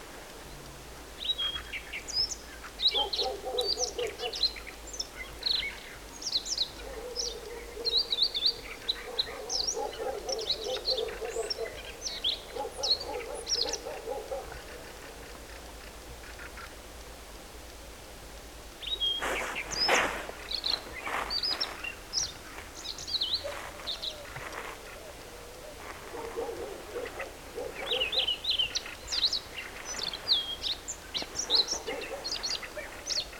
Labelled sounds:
Siberian Rubythroat (Calliope calliope)
- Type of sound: song